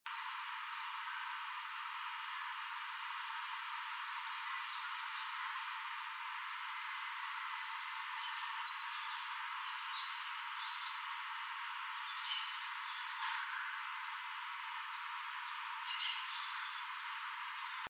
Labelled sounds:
Bananaquit (Coereba flaveola)
- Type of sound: song
- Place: Ibagué, Tolima, Colombia
- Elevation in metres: 1000
- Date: 2012-05-20 11:00